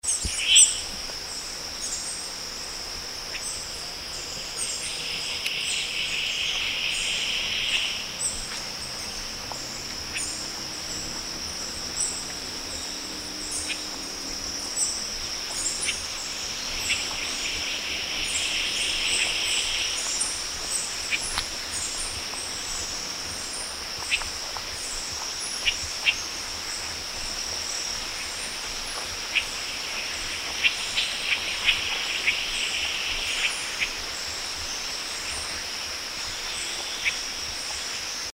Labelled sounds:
Banded Wattle-eye (Platysteira laticincta)
- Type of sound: call
- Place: Lake Awing, Bamenda Highlands, Cameroon
- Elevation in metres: 2150
- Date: 2012-04-06
- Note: In the undestory of a Eucalyptus forest